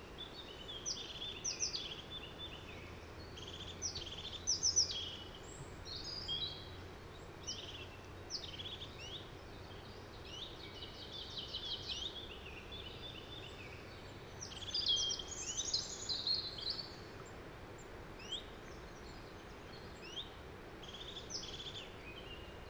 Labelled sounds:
European Crested Tit (Lophophanes cristatus)
- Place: Kiesgrube Tettnanger Wald Tettnang Bodenseekreis FN, Baden-Württemberg, Germany
- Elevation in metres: 420
- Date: 2023-05-18 12:00